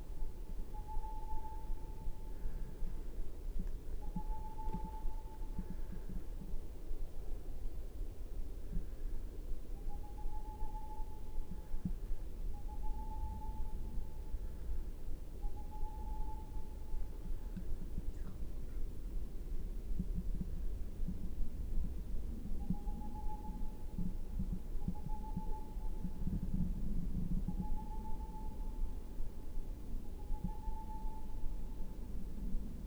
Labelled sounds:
Boreal Owl (Aegolius funereus)
- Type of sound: song
- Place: WANNE Eglise (near Trois-Ponts), Liège, Région Wallonne, Belgium
- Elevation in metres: 480